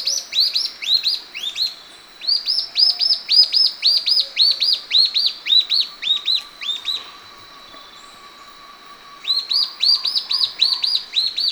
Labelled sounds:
Spot-backed Antbird (Hylophylax naevius)